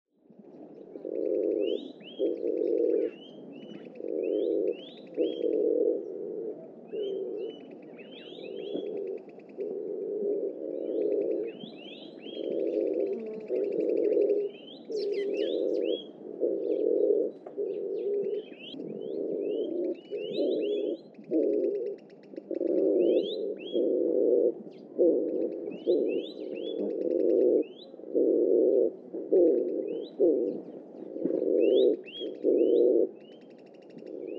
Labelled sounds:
Dusky Turtle Dove (Streptopelia lugens)
- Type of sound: song
- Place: Debre Birhan area, Ethiopia
- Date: 2015-12-02 15:00